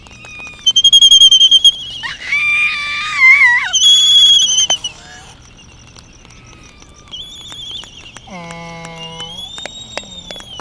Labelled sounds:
Laysan Albatross (Phoebastria immutabilis)